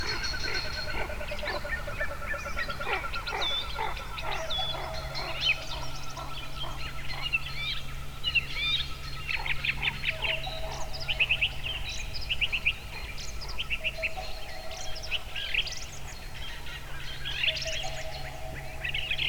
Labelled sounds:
Common Goldeneye (Bucephala clangula)
- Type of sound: call
- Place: Östervålaområdet, Uppland, Sweden
- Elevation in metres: 60
- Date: 2024-04-15 21:02